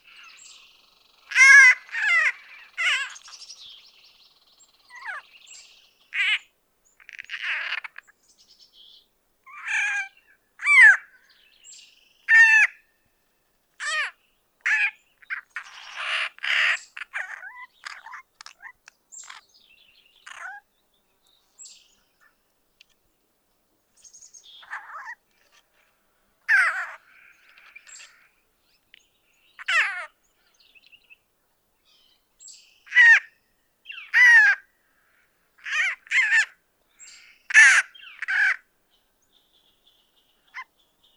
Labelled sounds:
Clark's Nutcracker (Nucifraga columbiana)
- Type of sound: whisper song and calls